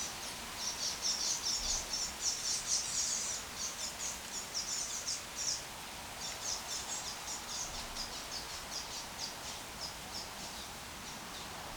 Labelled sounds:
Common Waxbill (Estrilda astrild)